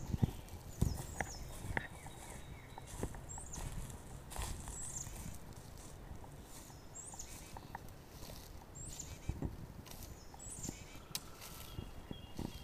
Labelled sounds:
Tufted Titmouse (Baeolophus bicolor)
- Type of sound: call